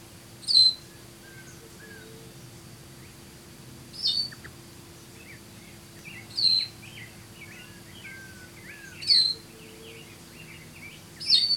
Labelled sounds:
Andean Slaty Thrush (Turdus nigriceps)